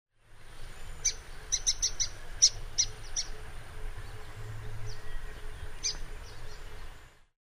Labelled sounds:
Orange-cheeked Waxbill (Estrilda melpoda)